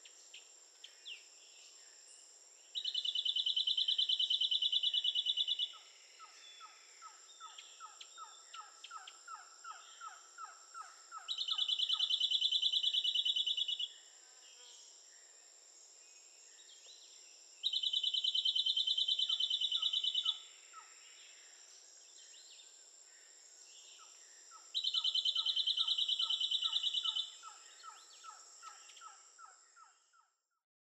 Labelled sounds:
Trilling Gnatwren (Ramphocaenus melanurus)
- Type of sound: song